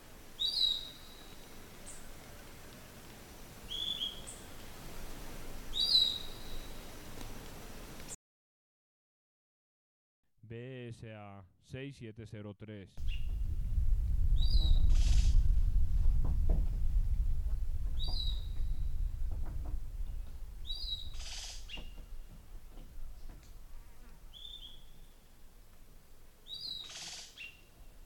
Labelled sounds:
Piratic Flycatcher (Legatus leucophaius)